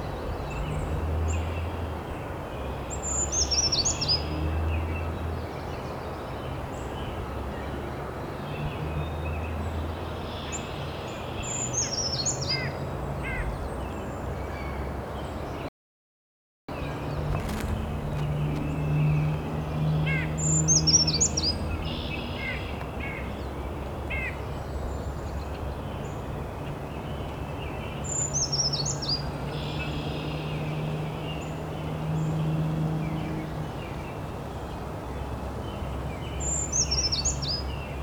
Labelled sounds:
Brown Creeper (Certhia americana)